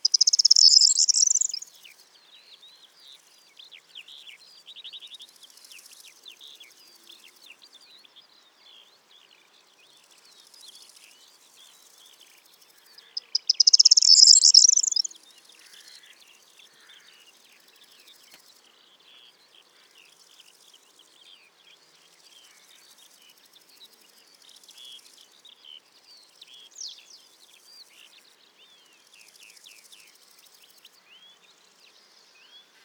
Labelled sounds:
Corn Bunting (Emberiza calandra)
- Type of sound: song